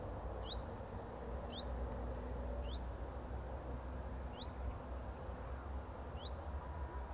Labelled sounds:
Common Chiffchaff (Phylloscopus collybita)
- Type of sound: call
- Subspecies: collybita
- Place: Forêt Ben Ahmed (near Ben Ahmed), Settat Province, Casablanca-Settat, Morocco
- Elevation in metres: 650
- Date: 2023-11-14 16:30